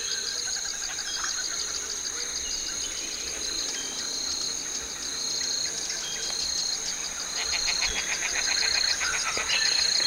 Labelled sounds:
Piping Hornbill (Bycanistes fistulator)
- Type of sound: song